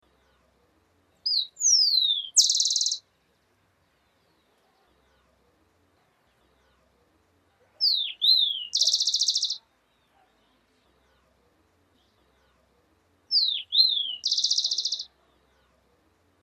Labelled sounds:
Rufous-collared Sparrow (Zonotrichia capensis)
- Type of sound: song
- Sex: male
- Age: adult
- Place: Quito, Calderón, Pichincha, Ecuador
- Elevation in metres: 2500
- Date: 2020-04-10 08:30